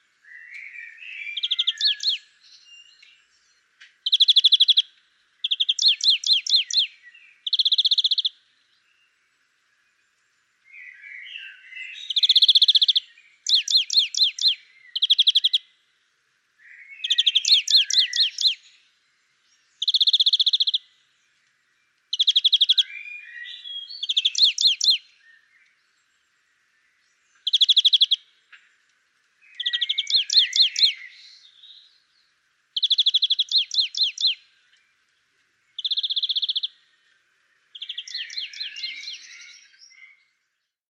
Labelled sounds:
European Greenfinch (Chloris chloris)
- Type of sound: song